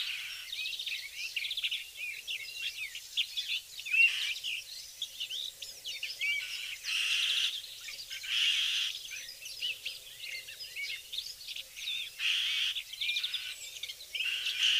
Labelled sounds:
Black-winged Kite (Elanus caeruleus)